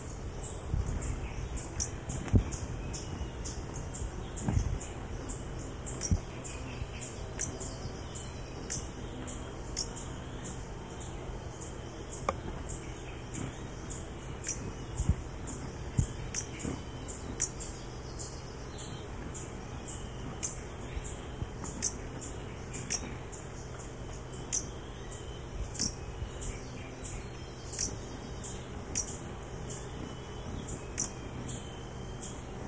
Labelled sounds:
Tourmaline Sunangel (Heliangelus exortis)
- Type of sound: song
- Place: Sumaco Camp 2, Orellana Province, Ecuador
- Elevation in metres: 2500
- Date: 2003-11-17 06:30